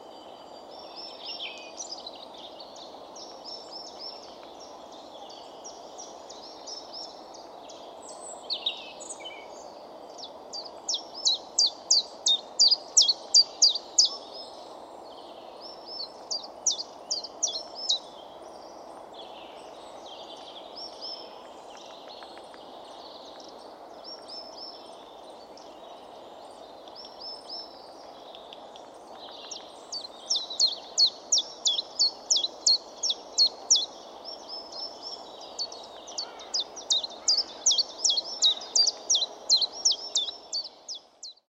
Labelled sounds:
Common Chiffchaff (Phylloscopus collybita)
- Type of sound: song